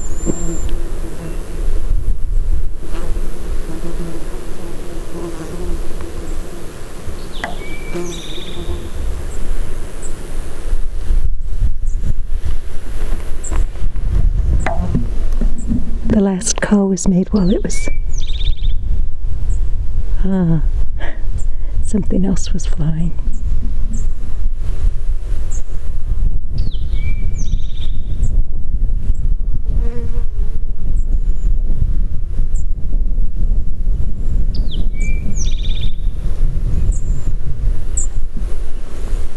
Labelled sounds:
Eastern Towhee (Pipilo erythrophthalmus)